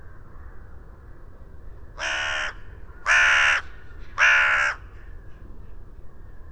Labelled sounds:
Carrion Crow (Corvus corone)
- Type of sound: flight call
- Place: Feuguerolles-Bully (Feuguerolles bourg), Calvados, Normandie, France
- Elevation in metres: 60
- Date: 2023-12-17 07:43